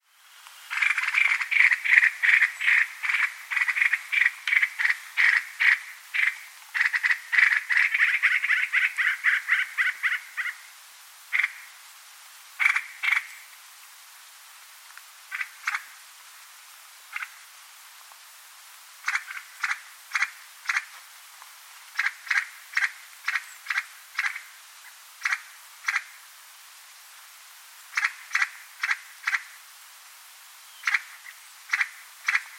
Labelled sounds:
Terrestrial Brownbul (Phyllastrephus terrestris)
- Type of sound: call, song
- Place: Waters Meeting Nature Reserve, Bathurst, Eastern Cape, South Africa
- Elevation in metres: 10
- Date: 2018-07-07 13:06
- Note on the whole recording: Group of birds chattering in low riverine bush